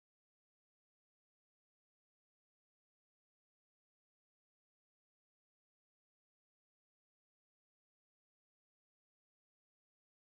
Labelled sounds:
Mourning Wheatear (Oenanthe lugens)
- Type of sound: song